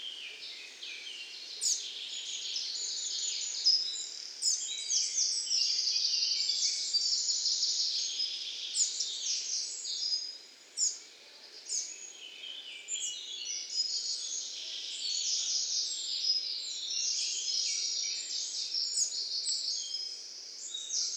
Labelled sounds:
Spotted Flycatcher (Muscicapa striata)